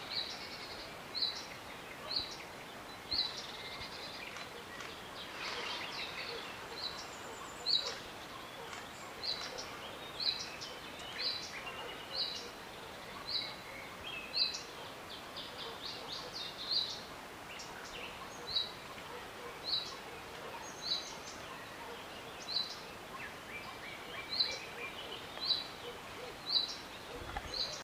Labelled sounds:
Common Redstart (Phoenicurus phoenicurus)
- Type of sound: call